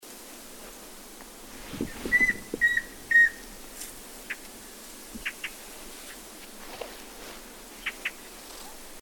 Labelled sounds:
Grey-headed Woodpecker (Picus canus)
- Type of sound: song
- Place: Jindong Temple, Xinzhou, Shanxi, China
- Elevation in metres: 900
- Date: 2022-02-04 10:00